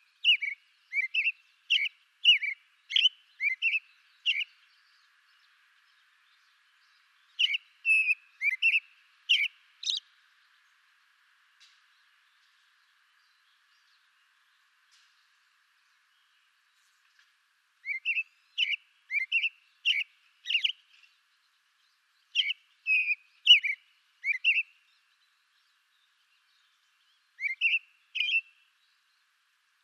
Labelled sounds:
American Robin (Turdus migratorius)
- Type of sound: song